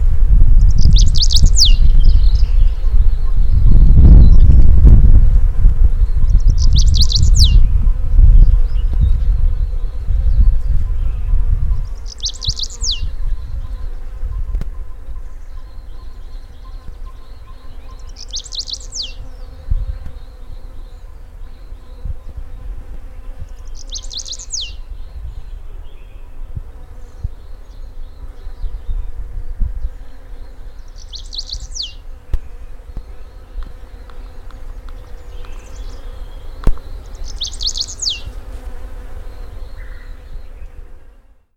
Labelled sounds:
Gosling's Bunting (Emberiza goslingi)
- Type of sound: song